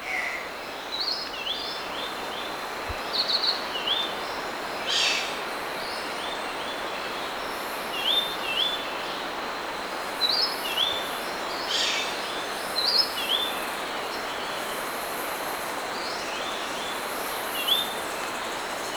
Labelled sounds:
Andean Cock-of-the-rock (Rupicola peruvianus)